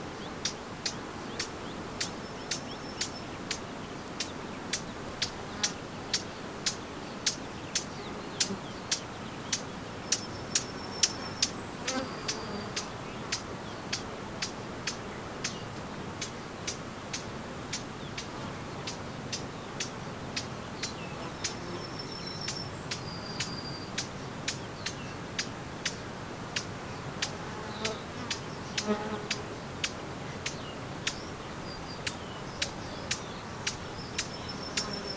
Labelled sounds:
Lesser Whitethroat (Curruca curruca)
- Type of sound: call